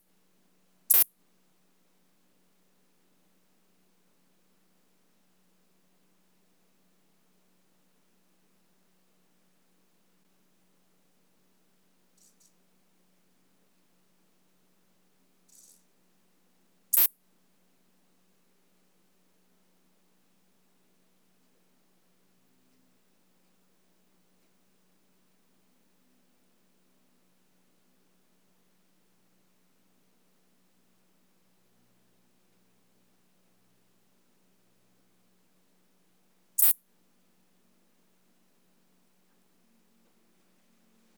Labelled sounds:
Alpine Saddle-backed Bush-cricket (Ephippiger terrestris)
- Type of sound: calling song